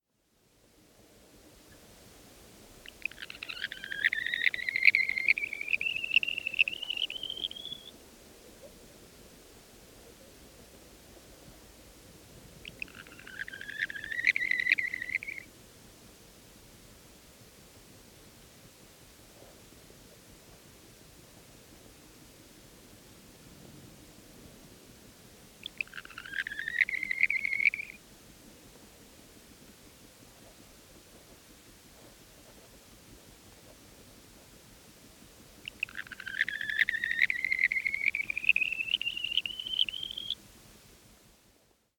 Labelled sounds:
Red-rumped Wheatear (Oenanthe moesta)
- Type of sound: song
- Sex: male
- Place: Tagadilt Track, Boumalne Dades, Morocco
- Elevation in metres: 1600
- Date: 2014-02-21 18:15
- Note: singing from a wall, the female was sitting about 30m further; I have cut a few short clicks, but they are hardly influencing the distances between the song strophes